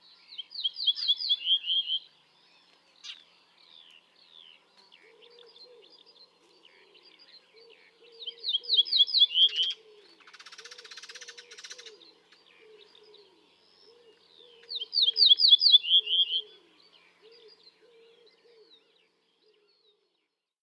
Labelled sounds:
Ortolan Bunting (Emberiza hortulana)
- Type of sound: song